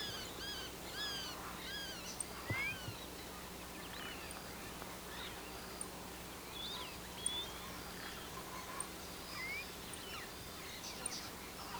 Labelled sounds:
White Monjita (Xolmis irupero)
- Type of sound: call